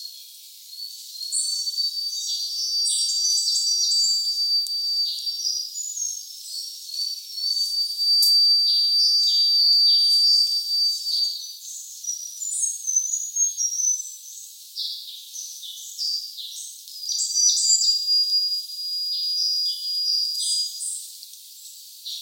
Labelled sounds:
Black-throated Robin (Plesiodryas albonotata)
- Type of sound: song
- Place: nr German Camp, Syoubri, Arfak Mountains, Indonesia
- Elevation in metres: 2200
- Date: 2017-09-13 11:00